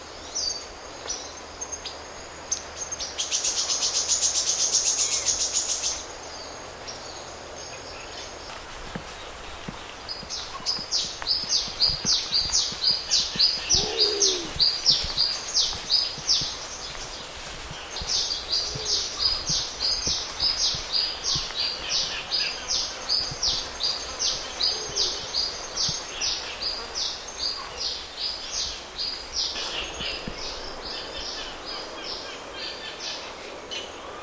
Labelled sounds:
Brown-throated Sunbird (Anthreptes malacensis)
- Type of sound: call
- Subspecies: bornensis
- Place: Mantanani Resort, Pulau Mantanani Besar, Sabah, Borneo, Malaysia
- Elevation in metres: 20
- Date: 2013-08-27 07:30